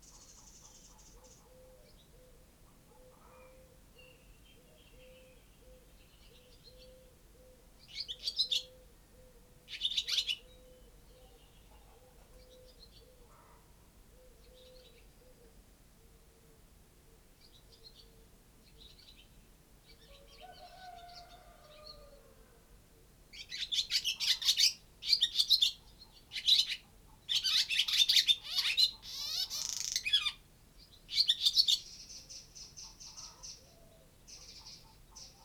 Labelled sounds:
Barn Swallow (Hirundo rustica)
- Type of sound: song